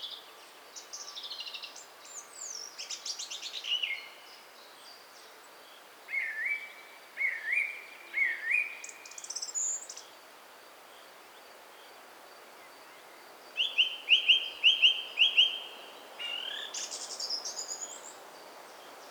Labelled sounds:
Song Thrush (Turdus philomelos)
- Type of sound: song